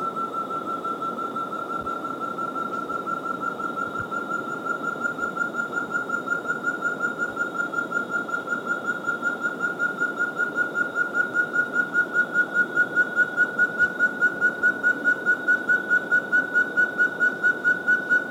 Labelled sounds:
Schwartz's Antthrush (Chamaeza turdina)
- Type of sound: song